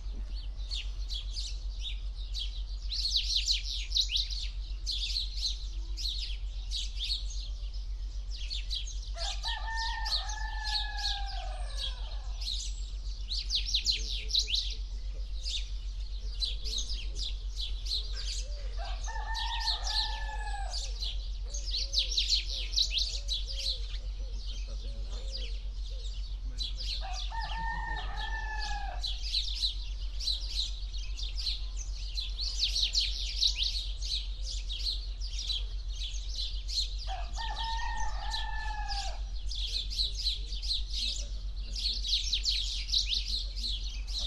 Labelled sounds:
House Bunting (Emberiza sahari)
- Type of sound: song